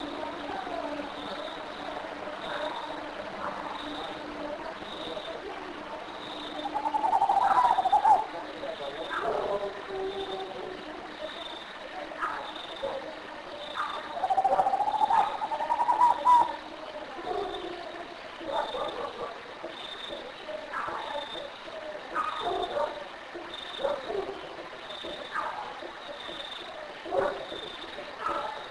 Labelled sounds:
Tropical Screech Owl (Megascops choliba)
- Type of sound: song
- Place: Tabay - Merida - Posada Casa Vieja, Venezuela
- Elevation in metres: 1700